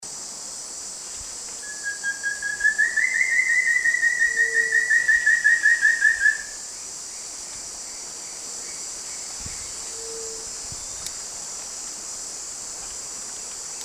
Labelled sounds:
Rufous-fronted Antthrush (Formicarius rufifrons)
- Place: Manu Wildlife Centre, Madre de Dios, Peru
- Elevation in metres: 300
- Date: 2008-08-09 09:00